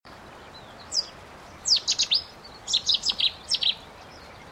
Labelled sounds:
Cetti's Warbler (Cettia cetti)
- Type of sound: song
- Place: Arles, Bouches-du-Rhône, Provence-Alpes-Côte d'Azur, France
- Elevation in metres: 0
- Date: 2015-03-31 11:00